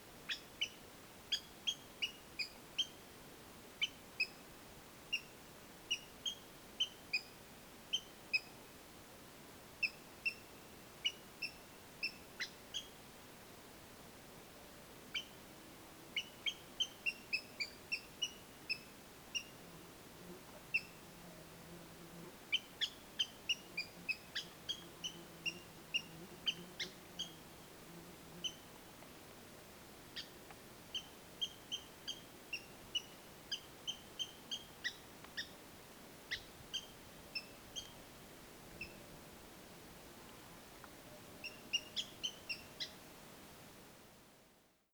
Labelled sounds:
Water Rail (Rallus aquaticus)
- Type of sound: call